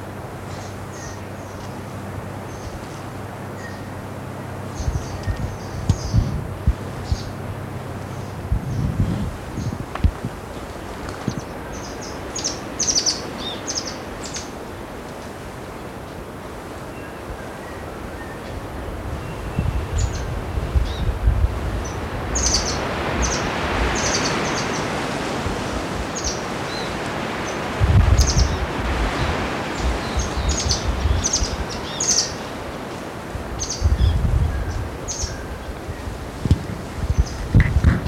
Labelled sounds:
Yellowhead (Mohoua ochrocephala)
- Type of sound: call